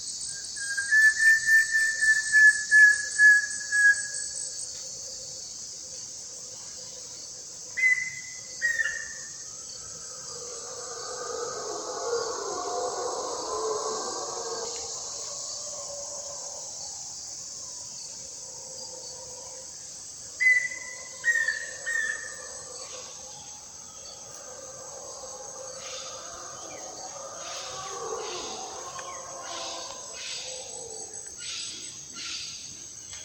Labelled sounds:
Streak-chested Antpitta (Hylopezus perspicillatus)
- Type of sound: song